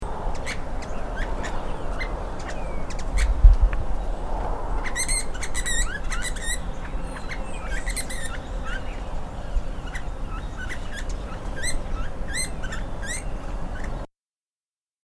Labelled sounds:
Nutting's Flycatcher (Myiarchus nuttingi)
- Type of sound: song
- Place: Mx, Oaxaca Monte Albán, Mexico
- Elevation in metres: 1750
- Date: 2010-10-30